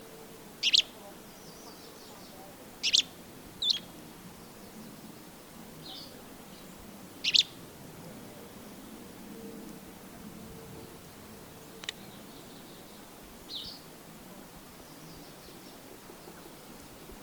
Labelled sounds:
American Grey Flycatcher (Empidonax wrightii)
- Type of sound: song
- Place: Banning Creek, United States
- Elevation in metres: 1800
- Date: 2014-04-20 08:30
- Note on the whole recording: Natural vocalization from a bird perched at the crown of a Ponderosa Pine